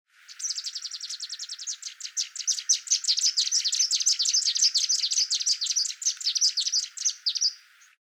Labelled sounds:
Purple-crowned Fairywren (Malurus coronatus)
- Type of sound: song
- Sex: female, male
- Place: Mornington Wildlife Sanctuary, Australia
- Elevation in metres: 200
- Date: 2012-05-12 09:15